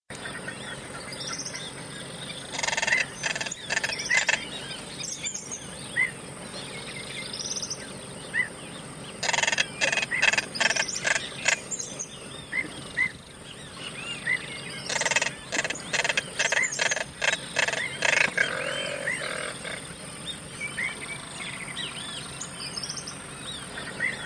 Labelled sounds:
Crested Caracara (Caracara plancus)
- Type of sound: call
- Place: Los Llanos, Apure, Venezuela
- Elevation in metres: 90
- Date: 2012-11-12 00:00
- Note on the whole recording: EXCELLENT RECORDING AND FUNNY MONKEYS IN THE BACK